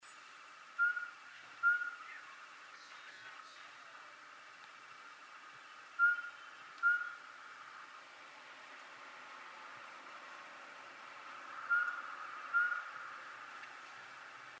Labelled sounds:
Mountain Scops Owl (Otus spilocephalus)
- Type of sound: call
- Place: Kausani, Bageshwar, Uttarakhand, India
- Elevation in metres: 1600
- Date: 2018-04-08 19:45